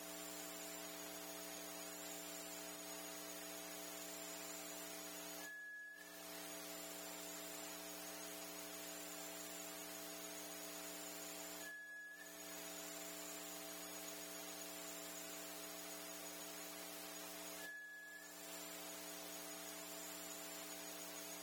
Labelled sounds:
Cinereous Tinamou (Crypturellus cinereus)
- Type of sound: song
- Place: Canutama, Amazonas, Brazil
- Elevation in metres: 90
- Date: 2022-03-24 16:56
- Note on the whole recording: White sand forest